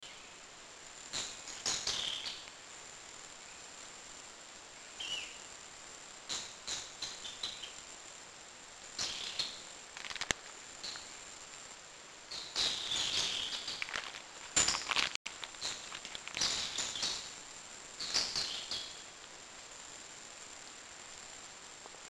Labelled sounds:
Golden-headed Manakin (Ceratopipra erythrocephala)
- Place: Morichalito Trail, Edo. Amazonas, Venezuela
- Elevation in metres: 200
- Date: 2011-02-10
- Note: Call from a male at the lek